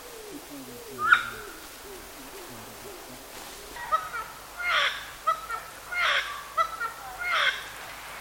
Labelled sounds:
Helmeted Friarbird (Philemon buceroides)
- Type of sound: song
- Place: Wetar Island, Indonesia
- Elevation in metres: 190
- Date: 2014-10-11 17:30